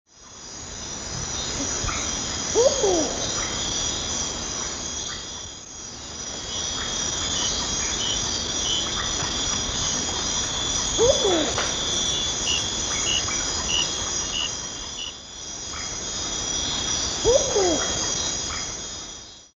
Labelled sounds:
Black-and-white Owl (Strix nigrolineata)
- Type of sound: call
- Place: Esmeraldas: N of Quinindé, Río Quinindé, Ecuador
- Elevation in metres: 100
- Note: Moore et al. 2013: Bird Sounds of Ecuador DVD. Intervals shortened